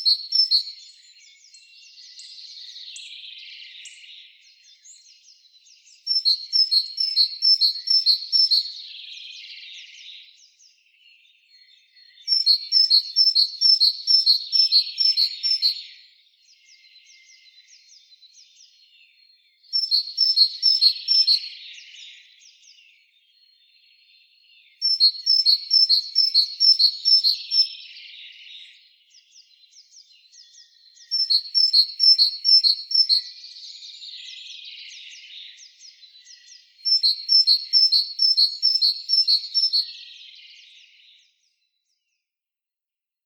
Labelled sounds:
Great Tit (Parus major)
- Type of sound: song